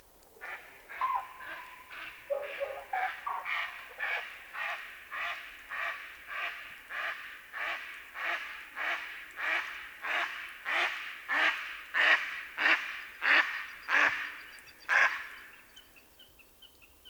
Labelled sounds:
Mallard (Anas platyrhynchos)
- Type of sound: flight call
- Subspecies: platyrhynchos
- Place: Wildenhainer Bruch, Sachsen, Germany
- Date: 2014-03-05
- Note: F